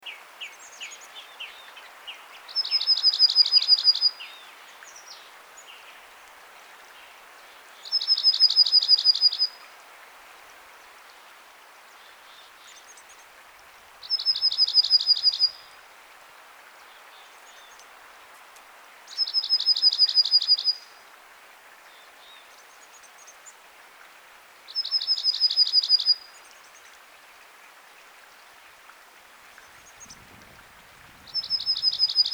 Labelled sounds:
Dark-eyed Junco (Junco hyemalis)
- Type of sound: song
- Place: Green Valley Campground, San Bernardino County, California, United States
- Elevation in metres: 2200
- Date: 2015-05-09 12:22